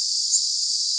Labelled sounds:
Myrtle Warbler (Setophaga coronata)
- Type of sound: nocturnal flight call
- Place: Rahway, Union County, New Jersey, United States
- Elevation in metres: 10
- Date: 2021-09-02 21:00
- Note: Nine hours of recording starting at 9:00 pm EST. Suburban neighborhood